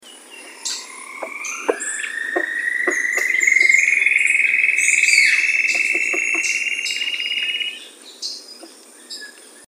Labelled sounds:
Cinnamon-rumped Foliage-gleaner (Philydor pyrrhodes)
- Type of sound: song
- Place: Brazil Cristalino Jungle Lodge, MT, Brazil
- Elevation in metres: 250
- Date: 2009-10-07 11:00